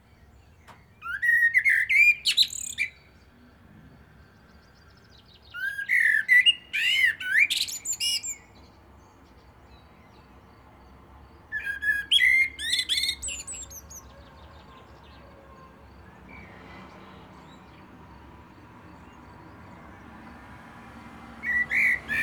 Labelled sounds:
Common Blackbird (Turdus merula)
- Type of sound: song